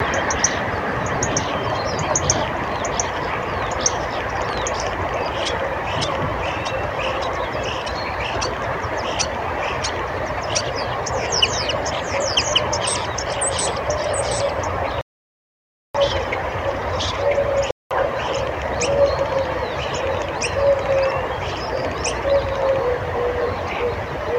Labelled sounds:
Common Starling (Sturnus vulgaris)
- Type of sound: aberrant, call, imitation, song, subsong
- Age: adult
- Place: Legnaro, Provincia di Padova, Veneto, Italy
- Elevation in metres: 10
- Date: 2023-02-22 07:30